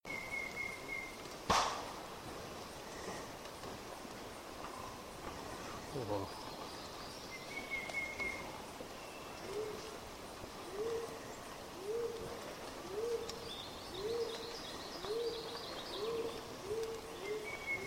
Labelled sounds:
Ashy Robin (Heteromyias albispecularis)
- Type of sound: call
- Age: adult
- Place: Arfak Mountain Trek, near Mokwan Village, West Papua >1800m (approx), Indonesia
- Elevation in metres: 1800
- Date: 2015-06-20 09:00